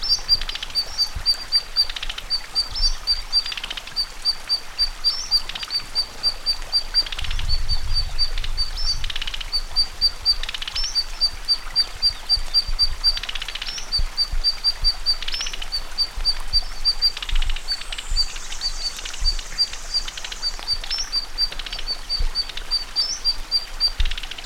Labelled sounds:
Golden Bush Robin (Tarsiger chrysaeus)
- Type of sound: call